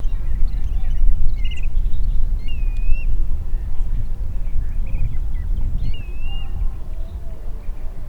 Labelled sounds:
Grey Plover (Pluvialis squatarola)
- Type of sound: flight call
- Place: Antsiranana Urban, Antsiranana Province, Madagascar
- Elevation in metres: 0
- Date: 2021-02-25 11:15